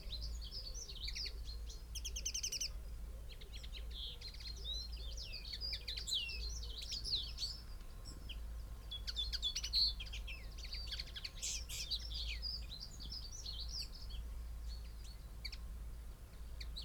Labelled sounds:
Common Linnet (Linaria cannabina)
- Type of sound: song